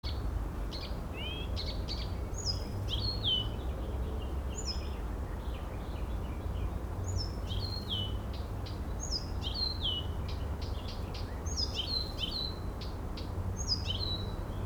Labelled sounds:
Blyth's Reed Warbler (Acrocephalus dumetorum)
- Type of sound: song
- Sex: male
- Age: adult
- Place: Cheboksary, gorod Cheboksary, Республика Чувашская - Чувашия, Russian Federation
- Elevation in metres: 190
- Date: 2023-06-28 11:30